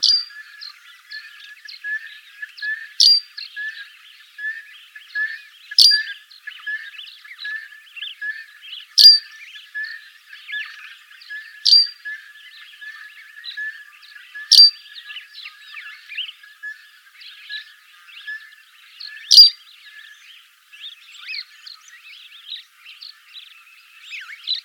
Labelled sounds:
Cape Sparrow (Passer melanurus)
- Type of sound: call
- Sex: male
- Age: adult
- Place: Emthanjeni Local Municipality, Bo-Karoo, Northern Cape, South Africa
- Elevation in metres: 1300
- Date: 2020-10-16 06:30
- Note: Near homestead on Karoo farm